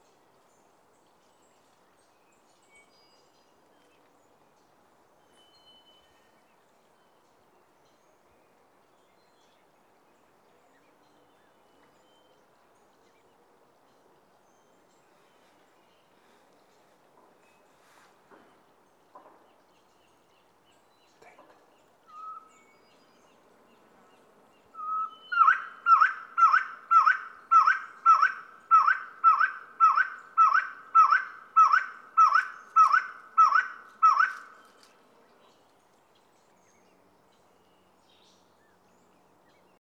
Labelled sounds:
Spotted Wood Quail (Odontophorus guttatus)
- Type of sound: song